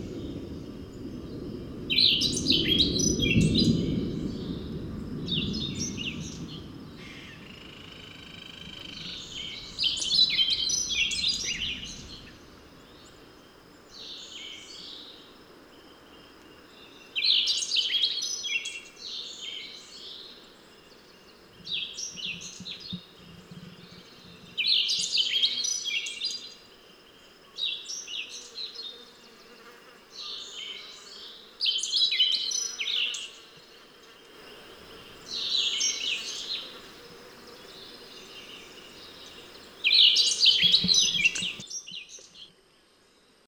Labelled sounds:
Orange-billed Nightingale-Thrush (Catharus aurantiirostris)
- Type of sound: song